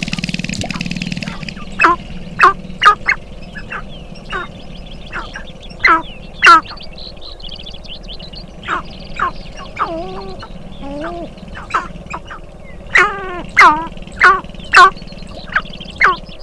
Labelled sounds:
Sharp-tailed Grouse (Tympanuchus phasianellus)